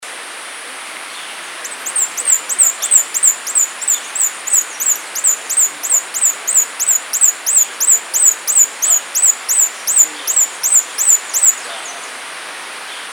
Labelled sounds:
Plain-bellied Emerald (Chrysuronia leucogaster)
- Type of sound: call, song
- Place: Tamandaré, Pernambuco, Brazil
- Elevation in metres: 10
- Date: 2013-01-11 05:00
- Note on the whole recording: Natural song, then chase notes from a bird originally perched about 5m up in Hibiscus shrub in hotel garden within sight of beach